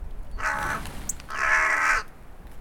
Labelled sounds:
Hooded Crow (Corvus cornix)
- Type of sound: call
- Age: adult
- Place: Isle of Rum, Scotland, United Kingdom
- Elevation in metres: 10
- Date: 2021-01-31 11:18